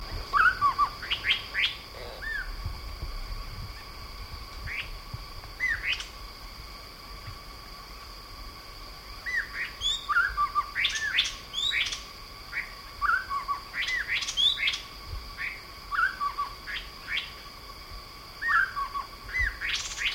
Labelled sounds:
Red-billed Scimitar Babbler (Pomatorhinus ochraceiceps)
- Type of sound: call
- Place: (Tam Dao), Vietnam
- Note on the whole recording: Previously published on AVoCet as AV5535. Certainty: 100%. ID determined by: not specifically indicated; recordist normally sees birds recorded and indicates if any question; matches XC cuts. GPS: xeno-canto. Recorded October 14-19, 1997